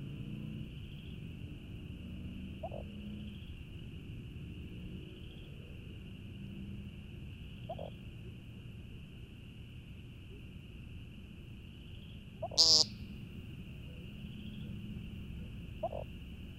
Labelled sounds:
American Woodcock (Scolopax minor)
- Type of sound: Song/flight display, call, song
- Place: Forks of the River, Knoxville, Tennessee, United States
- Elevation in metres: 150
- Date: 2012-03-13
- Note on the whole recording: Part one of four in a 10 minute series, bird does an aggresive call before landing at the lek after some playback, begins with hickup then a series of Peents